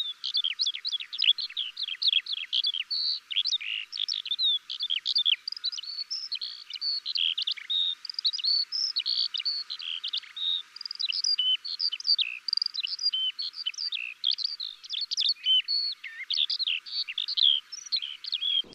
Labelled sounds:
Eurasian Skylark (Alauda arvensis)
- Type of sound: song